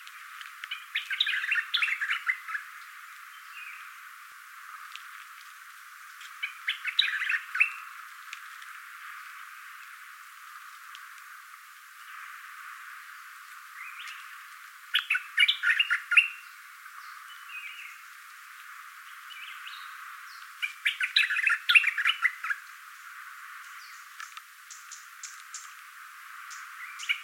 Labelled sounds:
Stripe-throated Bulbul (Pycnonotus finlaysoni)
- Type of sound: song
- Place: Tambon Bang Sa-re, Amphoe Sattahip, Chang Wat Chon Buri, Thailand
- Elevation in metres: 30
- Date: 2017-02-03 10:00